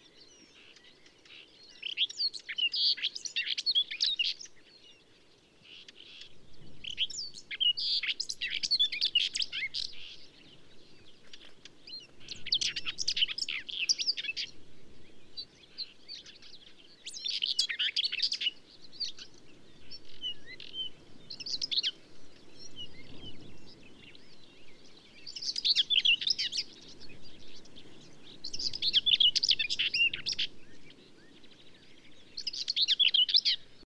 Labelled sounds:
Common Whitethroat (Curruca communis)
- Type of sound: song